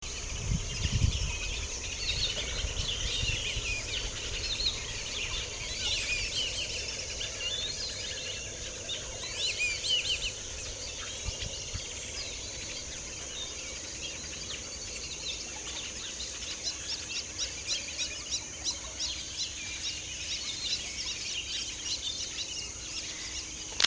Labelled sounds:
Black-bellied Whistling Duck (Dendrocygna autumnalis)
- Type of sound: call, song
- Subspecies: fulgens
- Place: La Ensenada, Santa Bárbara, Honduras
- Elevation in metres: 650
- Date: 2018-03-07 07:00